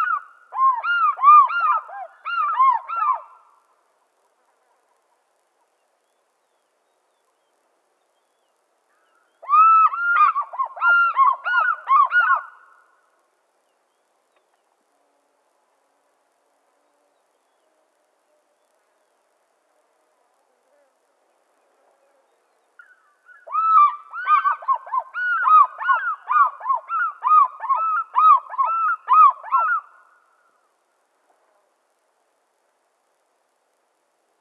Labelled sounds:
African Fish Eagle (Haliaeetus vocifer)
- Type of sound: duet